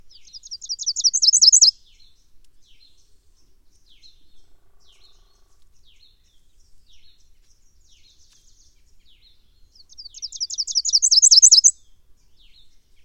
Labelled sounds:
Slate-throated Whitestart (Myioborus miniatus)
- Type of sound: song
- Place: Mex DF entrance Desierto de los Leones, Mexico
- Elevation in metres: 2900
- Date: 2014-02-22 10:00